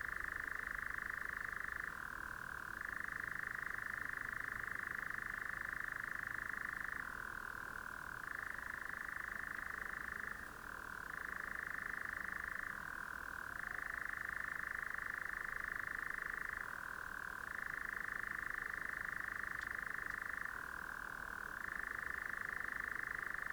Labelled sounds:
European Nightjar (Caprimulgus europaeus)